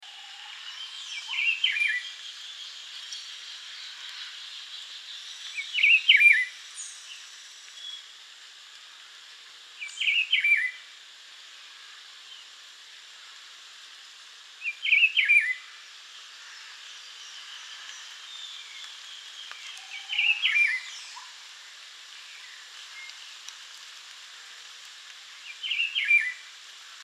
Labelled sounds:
Rufous-browed Peppershrike (Cyclarhis gujanensis)
- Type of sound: song
- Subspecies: gujanensis
- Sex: male
- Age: adult
- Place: Barba Azul Nature Reserve, Beni, Bolivia
- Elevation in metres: 150
- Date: 2021-11-17 10:07
- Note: from high in a mango tree; it went silent; windy, rainy day